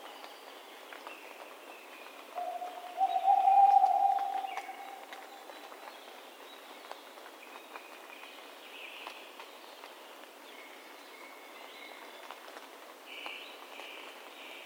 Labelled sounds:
Tawny Owl (Strix aluco)
- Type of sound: song